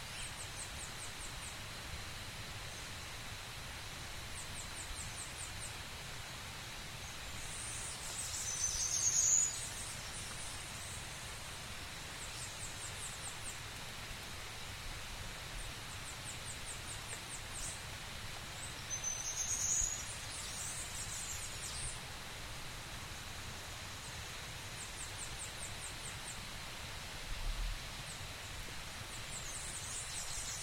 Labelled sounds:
Choco Warbler (Myiothlypis chlorophrys)
- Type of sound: song?